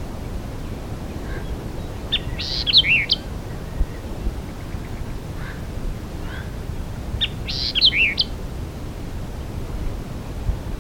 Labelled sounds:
White-eyed Vireo (Vireo griseus)
- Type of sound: song